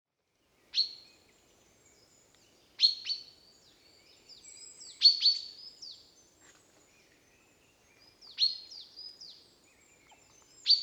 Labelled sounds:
Common Chaffinch (Fringilla coelebs)
- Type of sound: call
- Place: Escouloubre, Aude, Occitanie, France
- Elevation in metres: 1700
- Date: 2024-02-18 11:05
- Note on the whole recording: High-pass filtered. ls14 + esm stereo aom5024